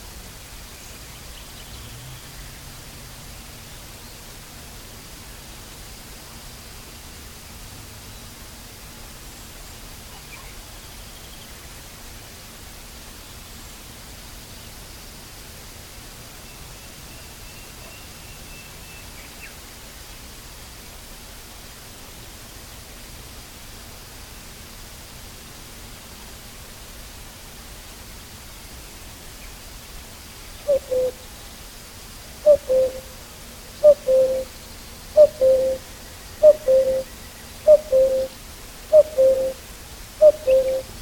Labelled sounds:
Common Cuckoo (Cuculus canorus)
- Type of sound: song